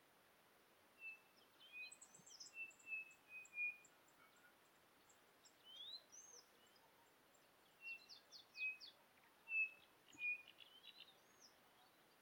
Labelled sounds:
Chinspot Batis (Batis molitor)
- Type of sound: song
- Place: Malu, Naivasha, Nakuru County, Kenya
- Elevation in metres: 2100
- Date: 2015-11-22 09:00